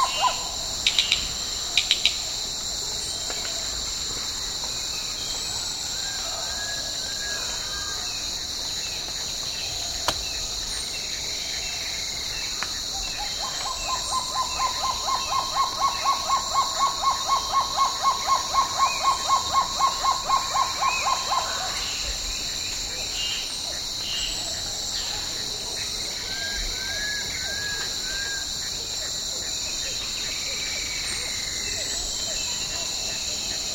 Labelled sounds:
Black-tailed Trogon (Trogon melanurus)